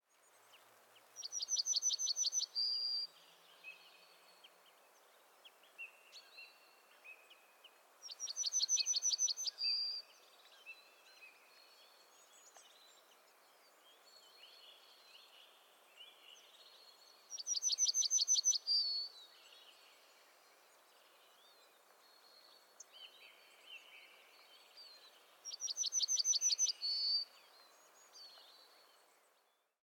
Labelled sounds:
Yellowhammer (Emberiza citrinella)
- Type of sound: song
- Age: adult
- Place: Stolowe Mts. NP, (near Szczytna), Powiat kłodzki, Dolnośląskie, Poland
- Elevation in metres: 700
- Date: 2023-03-29 06:30
- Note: forest and open area with dying spruces